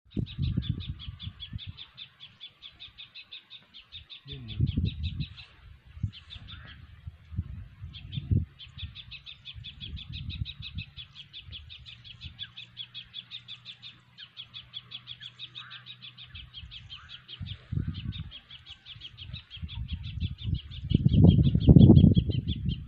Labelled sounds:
Scarlet-chested Sunbird (Chalcomitra senegalensis)
- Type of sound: call
- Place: Oldonyosambu, Arusha, Tanzania
- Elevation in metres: 1800
- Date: 2020-12-17 11:00